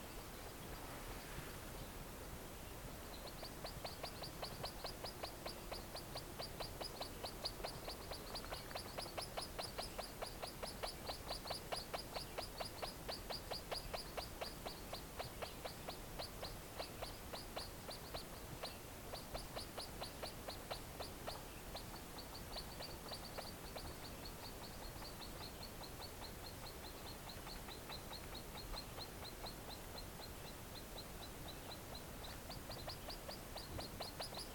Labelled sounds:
Ruffed Grouse (Bonasa umbellus)
- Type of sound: call